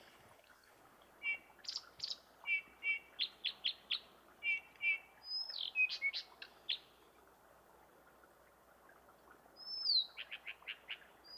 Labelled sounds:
Blyth's Reed Warbler (Acrocephalus dumetorum)
- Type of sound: song